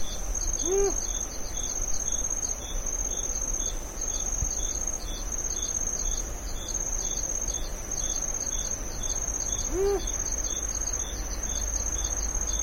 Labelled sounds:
Stygian Owl (Asio stygius)
- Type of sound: call